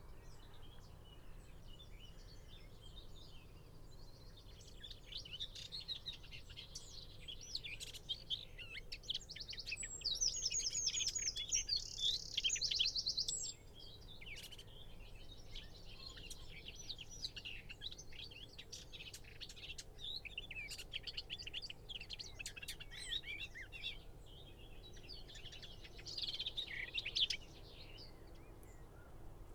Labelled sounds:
Lesser Whitethroat (Curruca curruca)